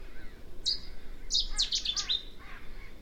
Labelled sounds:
Cetti's Warbler (Cettia cetti)
- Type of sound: begging call, song
- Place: Hensies, Hainaut, Wallonie, Belgium
- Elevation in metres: 20
- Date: 2020-05-24 16:00
- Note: Not filtered. Telinga + Mixpre 3